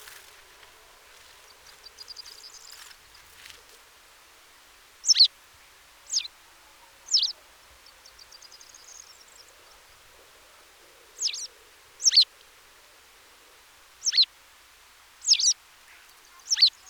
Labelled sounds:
White Wagtail (Motacilla alba)
- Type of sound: call